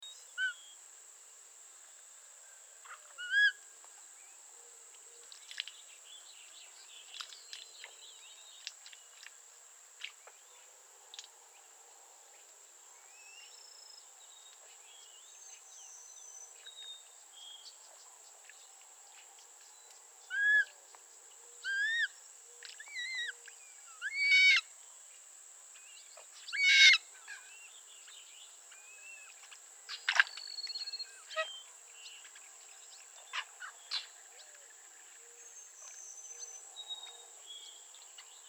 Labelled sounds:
American Coot (Fulica americana)
- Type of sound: call
- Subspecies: americana
- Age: adult, juvenile
- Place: Willow Tank, San Simon Valley, Cochise County, Arizona, United States
- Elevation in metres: 1200
- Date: 2022-08-16 07:06
- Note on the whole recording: occasional calls by a large juvenile and one call by an adult